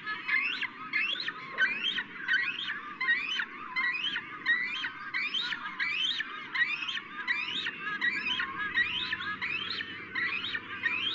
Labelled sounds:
Great Cormorant (Phalacrocorax carbo)